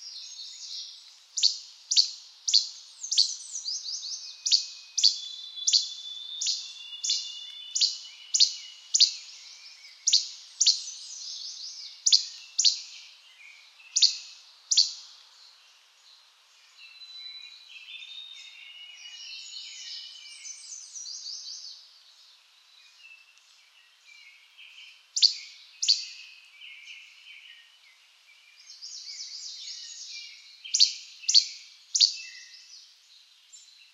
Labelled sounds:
Least Flycatcher (Empidonax minimus)
- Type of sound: song